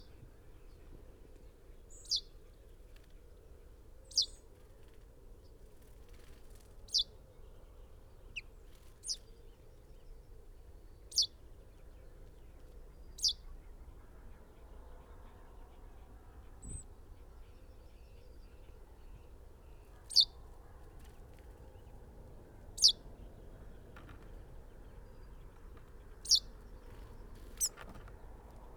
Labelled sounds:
Common Chaffinch (Fringilla coelebs)
- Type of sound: call, song
- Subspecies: coelebs
- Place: Ryedale District, (near Helperthorpe), North Yorkshire, England, United Kingdom
- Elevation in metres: 80
- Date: 2020-03-26 06:13